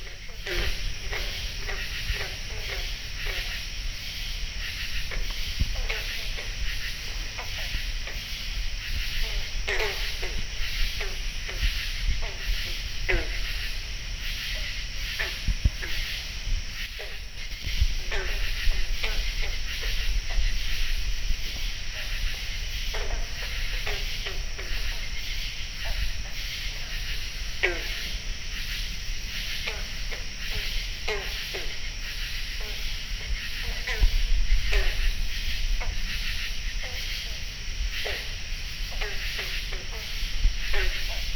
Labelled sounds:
Bronze Frog (Aquarana clamitans)
- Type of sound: advertisement call